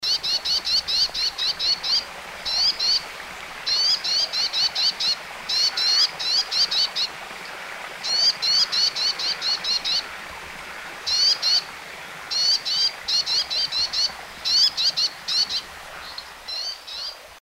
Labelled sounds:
Souimanga Sunbird (Cinnyris sovimanga)
- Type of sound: call
- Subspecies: sovimanga
- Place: Mananara Lodge, Anjozorobe, Madagascar
- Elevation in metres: 1300
- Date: 2013-12-15 12:00